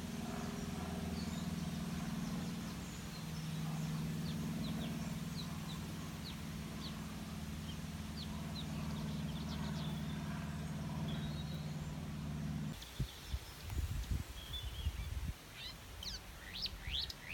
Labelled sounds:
Marsh Warbler (Acrocephalus palustris)